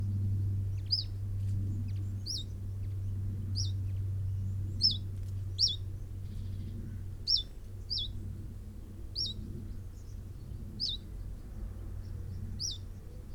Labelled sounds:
Common Chiffchaff (Phylloscopus collybita)
- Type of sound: call
- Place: Ryedale District (near Helperthorpe), North Yorkshire, England, United Kingdom
- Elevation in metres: 80
- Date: 2017-09-20 08:34